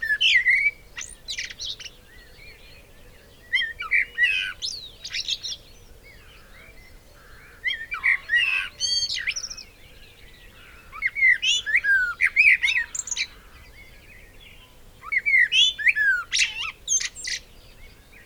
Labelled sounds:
Common Blackbird (Turdus merula)